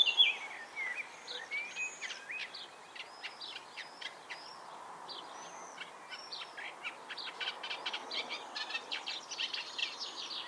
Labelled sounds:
Eurasian Reed Warbler (Acrocephalus scirpaceus)
- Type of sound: song